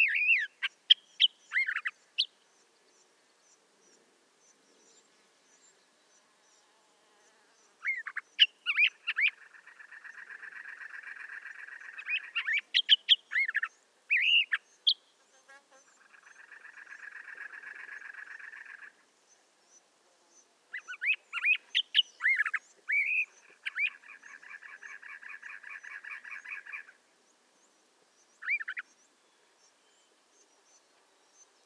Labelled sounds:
Curve-billed Thrasher (Toxostoma curvirostre)
- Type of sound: song